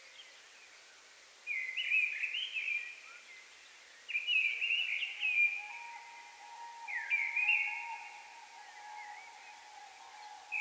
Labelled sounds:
Mistle Thrush (Turdus viscivorus)
- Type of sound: song